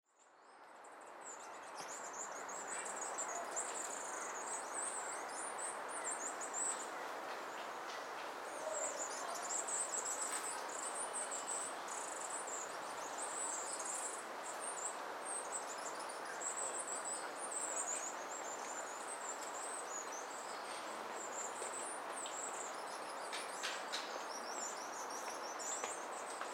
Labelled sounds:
Lovely Fairywren (Malurus amabilis)
- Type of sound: call
- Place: Cairns, Queensland, Australia
- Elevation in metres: 0
- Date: 2015-08-14 17:30
- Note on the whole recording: Cairns Botanical Garden. Group of birds high in "bamboo canopy"